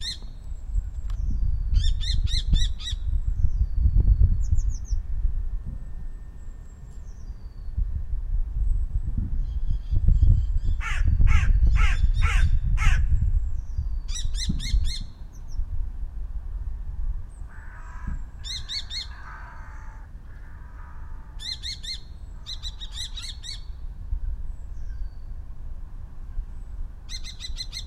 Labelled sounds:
Common Kestrel (Falco tinnunculus)
- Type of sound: flight call
- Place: Darmstadt-Dieburg (near Reinheim), Darmstadt, Hessen, Germany
- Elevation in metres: 160
- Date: 2015-03-09 12:00